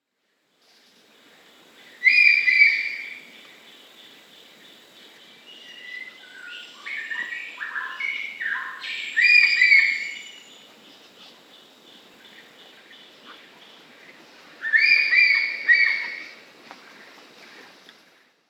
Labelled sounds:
Crested Serpent Eagle (Spilornis cheela)
- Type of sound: song
- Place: Trail to Krung Ching Waterfall, Khao Luang National Park, Thailand
- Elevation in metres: 300
- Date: 2016-04-20 08:30